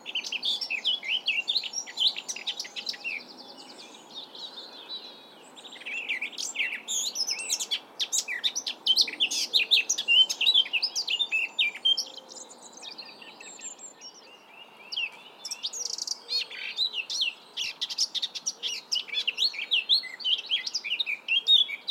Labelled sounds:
Eurasian Blackcap (Sylvia atricapilla)
- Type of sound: song